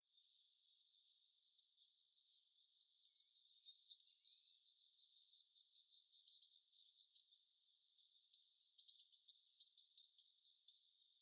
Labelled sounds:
Black Redstart (Phoenicurus ochruros)
- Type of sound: begging call
- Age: nestling
- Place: Arrondissement de Torcy (near Tournan-en-Brie), Seine-et-Marne, Île-de-France, France
- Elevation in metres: 110
- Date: 2020-05-01 16:00
- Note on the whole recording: Dans un recoin de charpente en bois au dessus de la porte d'entrée d'une maison